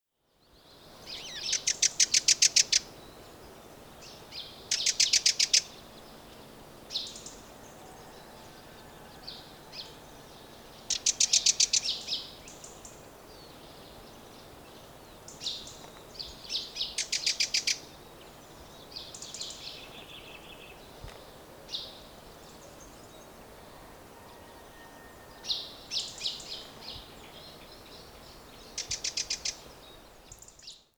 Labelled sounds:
Sardinian Warbler (Curruca melanocephala)
- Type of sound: call
- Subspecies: melanocephala
- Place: Forêt de Rafraf, Rafraf, Ras Jebel, Gouvernorat de Bizerte, Tunisia
- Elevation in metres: 40
- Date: 2015-11-12 08:10